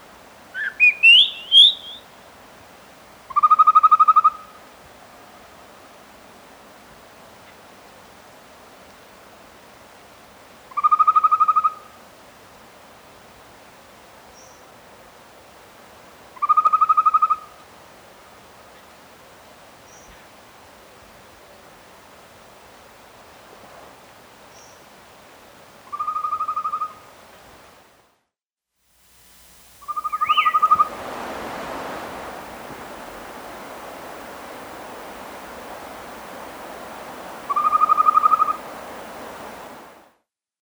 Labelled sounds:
Slender-billed Scimitar Babbler (Pomatorhinus superciliaris)